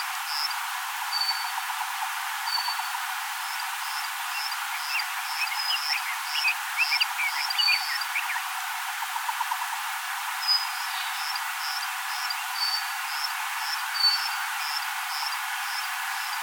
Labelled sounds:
Russet Bush Warbler (Locustella mandelli)
- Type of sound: song